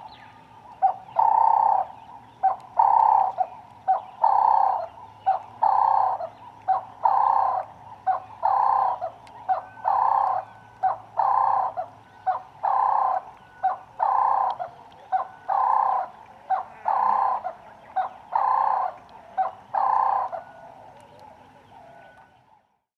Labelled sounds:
Ring-necked Dove (Streptopelia capicola)
- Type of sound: song